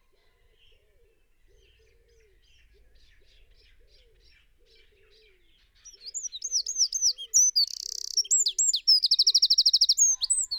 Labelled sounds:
Eurasian Wren (Troglodytes troglodytes)
- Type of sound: song